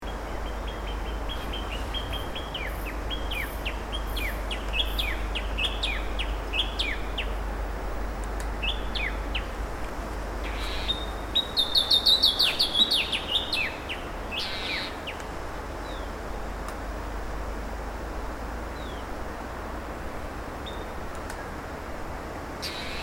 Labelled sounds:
Black-and-white Shrike-flycatcher (Bias musicus)
- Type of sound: alarm call, song
- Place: Lobeke National Park, Headquarters, Mambele, Cameroon
- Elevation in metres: 550
- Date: 2019-03-15 06:30
- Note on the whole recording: Third cut cut of the male on XC492845